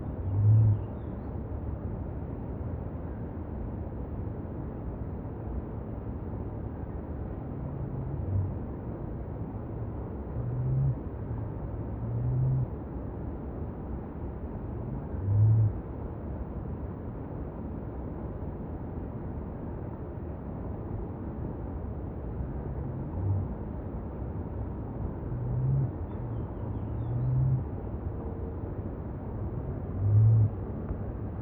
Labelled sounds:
Great Curassow (Crax rubra)
- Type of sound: song